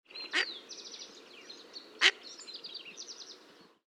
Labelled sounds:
Crested Caracara (Caracara plancus)
- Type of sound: call
- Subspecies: plancus
- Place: Potreros de Yala, Jujuy, Argentina
- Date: 2013-10-19 09:00